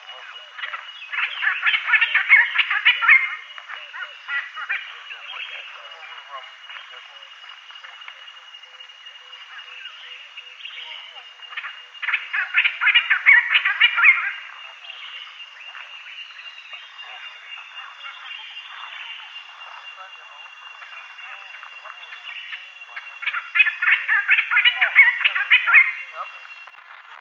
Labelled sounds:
Swamp Palm Bulbul (Thescelocichla leucopleura)
- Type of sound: song
- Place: Aboabo, Ghana
- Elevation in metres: 200
- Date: 2012-03-12 7:37